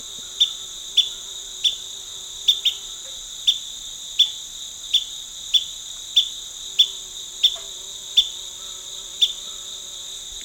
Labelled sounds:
Carolina Wren (Thryothorus ludovicianus)
- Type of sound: call
- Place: Coon Creek, Tallapoosa County, Alabama, United States
- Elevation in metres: 120
- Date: 2016-09-04 06:00